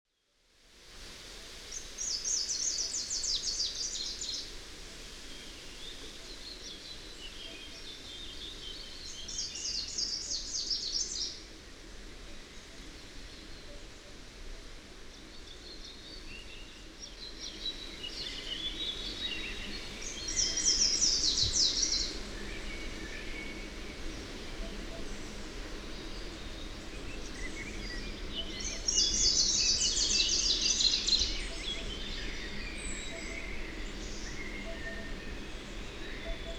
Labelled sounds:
Greenish Warbler (Phylloscopus trochiloides)
- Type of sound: song
- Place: Haninge Municipality, Stockholms län, Sweden
- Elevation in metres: 50
- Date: 2023-06-19 10:25